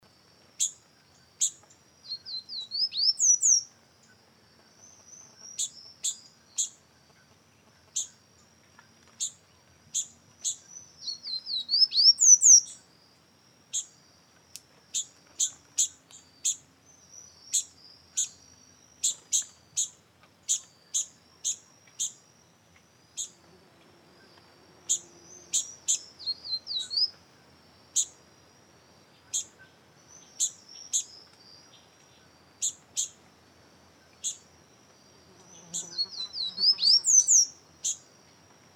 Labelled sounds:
Golden-crowned Warbler (Basileuterus culicivorus)
- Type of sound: call, song
- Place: Jardim Melvi, Praia Grande, São Paulo, Brazil
- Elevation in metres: 10
- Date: 2016-09-11 10:00